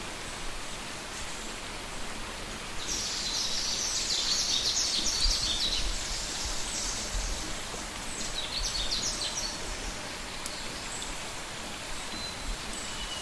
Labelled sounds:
Chestnut-faced Babbler (Zosterornis whiteheadi)
- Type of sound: call
- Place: Mts. Banahaw-San Cristobal Protected Landscape (near Liliw), Laguna, Calabarzon, Philippines
- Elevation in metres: 900
- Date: 2014-07-11 12:00
- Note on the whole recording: flock foraging in the canopy overhead